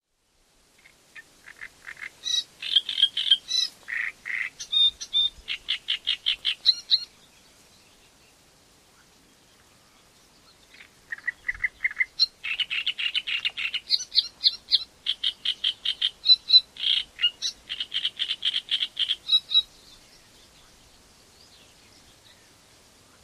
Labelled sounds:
Great Reed Warbler (Acrocephalus arundinaceus)
- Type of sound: song
- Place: Estonia (Ilmatsalu), Estonia
- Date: 2011-06-10 09:11